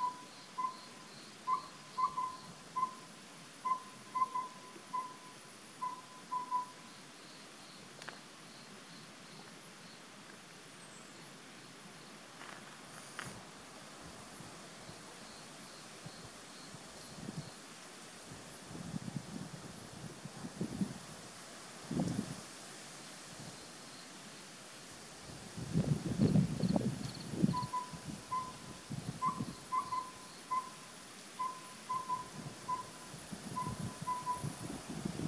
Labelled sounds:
Collared Owlet (Taenioptynx brodiei)
- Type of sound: song